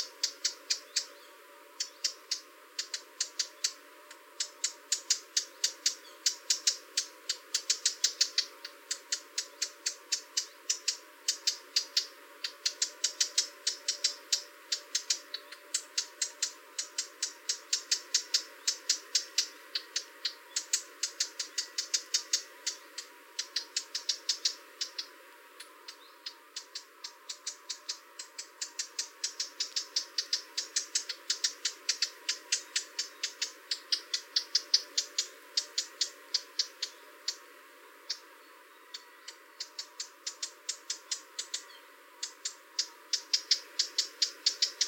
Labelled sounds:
Eurasian Blackcap (Sylvia atricapilla)